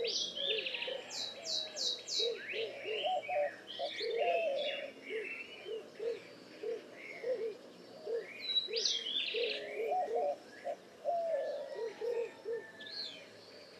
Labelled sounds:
Russet-crowned Motmot (Momotus mexicanus)